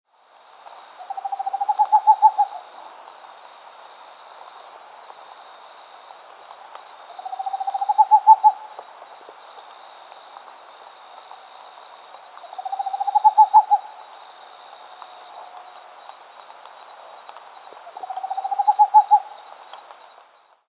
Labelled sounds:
Tropical Screech Owl (Megascops choliba)
- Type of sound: song
- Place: PN Iguazu, Misiones, Argentina
- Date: 1989-02-14